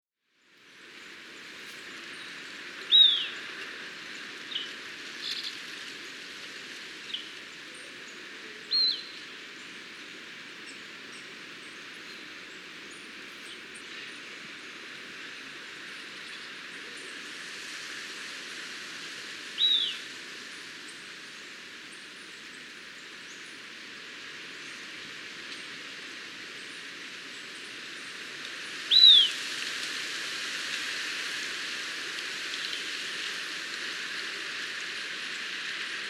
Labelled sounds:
Mountain Elaenia (Elaenia frantzii)
- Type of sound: call
- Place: Mirador de Quetzales, km70 Cerro de la Muerte, San José, Costa Rica
- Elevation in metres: 2750
- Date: 2010-03-18 11:00